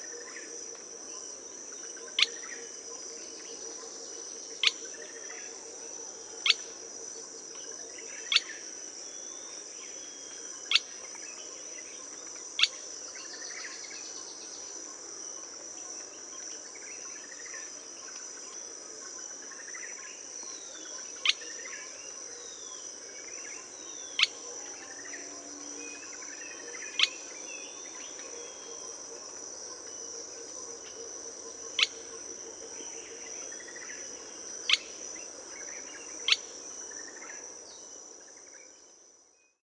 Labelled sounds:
Red-chested Goshawk (Accipiter toussenelii)
- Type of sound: song